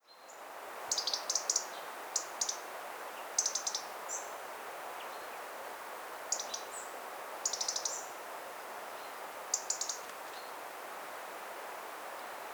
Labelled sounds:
European Robin (Erithacus rubecula)
- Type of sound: call
- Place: Forêt de Rafraf, Rafraf, Ras Jebel, Gouvernorat de Bizerte, Tunisia
- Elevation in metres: 40
- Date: 2015-11-11 16:55
- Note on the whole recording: Winter visitor. High-pass filter (1000Hz, 6dB)